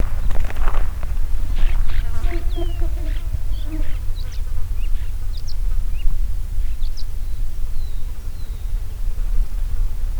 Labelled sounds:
Stark's Lark (Spizocorys starki)
- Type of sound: call
- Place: Baia Farta, Baía Farta, Benguela, Angola
- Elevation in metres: 380
- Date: 2021-09-08 09:55